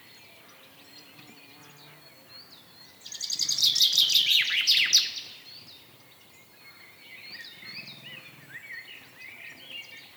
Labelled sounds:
Common Chaffinch (Fringilla coelebs)
- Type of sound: song